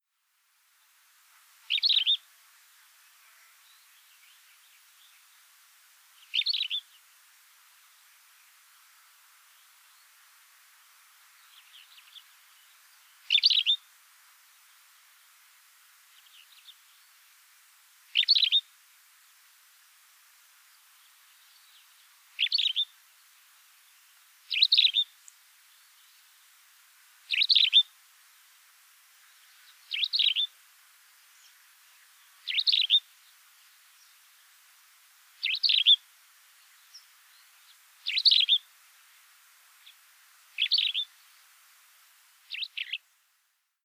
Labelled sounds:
Pied Wheatear (Oenanthe pleschanka)
- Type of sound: song
- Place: Kenshektau mountains, South Kazakhstan province, Kazakhstan
- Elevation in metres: 800
- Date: 2012-04-29 07:30